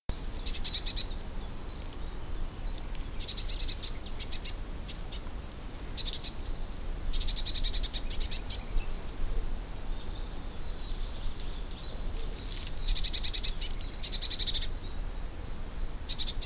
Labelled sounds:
Eurasian Blue Tit (Cyanistes caeruleus)
- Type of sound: begging call
- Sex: female, male
- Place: Biscarrosse, Landes forest, Aquitaine, France
- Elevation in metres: 20
- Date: 2015-04-24 11:30
- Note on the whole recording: Two birds, a pair, were foraging in small tree along a canal. Courtship feeding was observed, with the female begging food to the male while vibrating the wings and uttering begging calls like juveniles